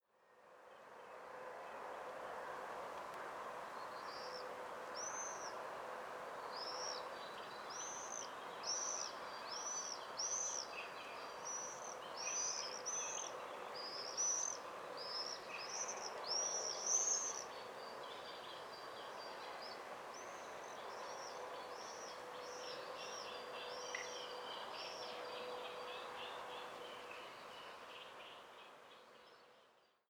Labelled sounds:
Common Swift (Apus apus)
- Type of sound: call
- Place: Bodegraven, Bodegraven-Reeuwijk, Zuid-Holland, Netherlands
- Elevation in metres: 0
- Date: 2023-06-12 05:00